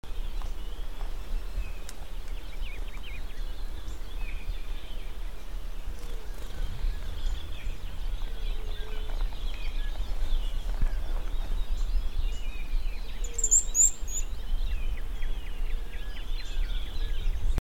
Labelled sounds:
Ecuadorian Piculet (Picumnus sclateri)
- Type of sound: song
- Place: Quebrada Shambo, Zona Reservada Laquipampa, Ferrenafe, Lambayeque, Peru
- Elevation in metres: 1400
- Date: 2006-02-18 9:47
- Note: wing sounds of bird flying past after 5 sec